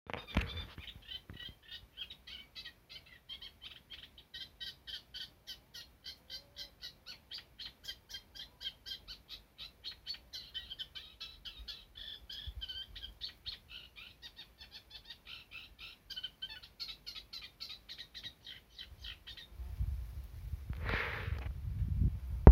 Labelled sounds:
Eurasian Reed Warbler (Acrocephalus scirpaceus)
- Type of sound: song
- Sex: male
- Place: Nyköping--Saxviken, Sweden
- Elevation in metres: 0
- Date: 2021-07-04 10:15